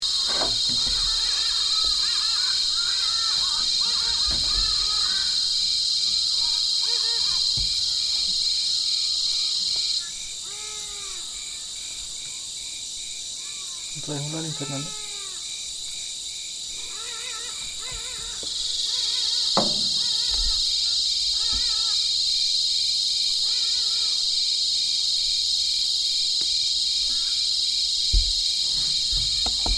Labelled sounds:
Hadada Ibis (Bostrychia hagedash)
- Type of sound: song
- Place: Lobeke National Park, Gran Savanna, platform, Cameroon
- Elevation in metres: 400
- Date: 2019-03-14 16:30